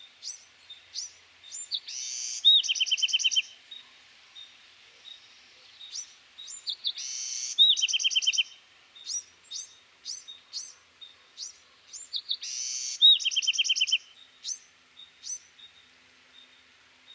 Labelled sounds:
Bewick's Wren (Thryomanes bewickii)